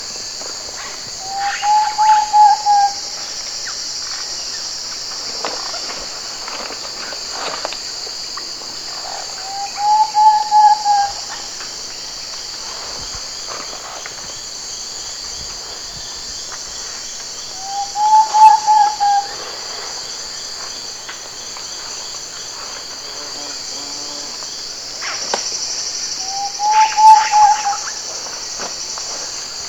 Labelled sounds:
Thrush-like Antpitta (Myrmothera campanisona)
- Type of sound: Song
- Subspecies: signata
- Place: Sacha Lodge, Rio Napo, Orellana, Ecuador
- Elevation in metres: 250
- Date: 1998-03-04